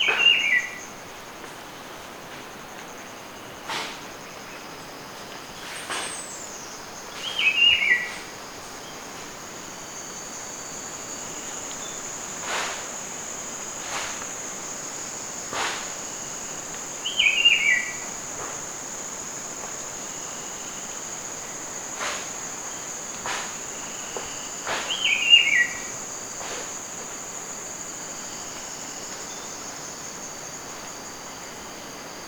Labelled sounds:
Black-billed Peppershrike (Cyclarhis nigrirostris)
- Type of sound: song